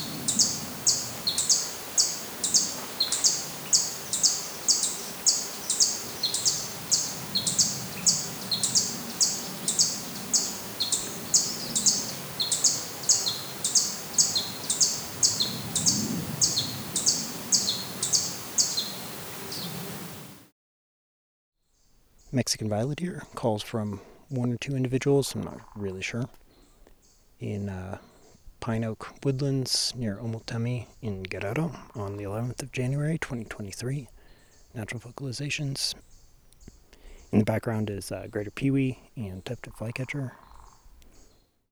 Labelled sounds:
Mexican Violetear (Colibri thalassinus)
- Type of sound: song